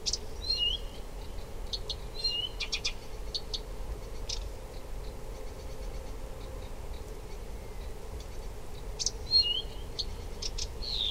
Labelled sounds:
Blyth's Reed Warbler (Acrocephalus dumetorum)